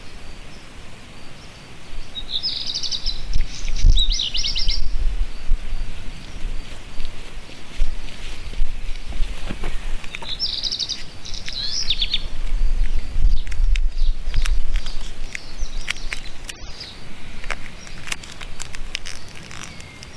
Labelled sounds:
Common Redstart (Phoenicurus phoenicurus)
- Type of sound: aberrant, song
- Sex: male
- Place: Wenslingen, Sissach, Basel-Landschaft, Switzerland
- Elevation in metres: 550
- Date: 2017-06-01 07:45